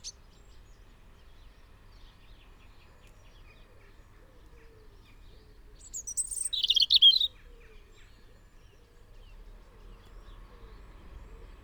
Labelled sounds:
European Robin (Erithacus rubecula)
- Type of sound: song